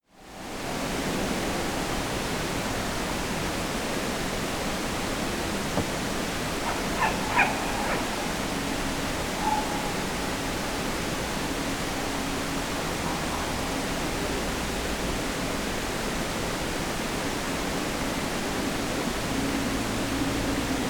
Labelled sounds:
Long-eared Owl (Asio otus)
- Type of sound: alarm call, call, song
- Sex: female, male
- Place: Rörsby, Uppsala, Uppsala län, Sweden
- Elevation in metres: 30
- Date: 2021-01-24 17:50
- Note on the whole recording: The mystery is not the male Asio otus heard hooting throughout the recording, but the calls heard 00:06, 00:40.5, 01:25. The mystery turned out to be a female Asio otus. There are a number of other faint calls that may come from the same bird, but Vulpes vulpes calling and Canis lupus domest. barking confuses. Clearcut in coniferous forest, near small farmed fields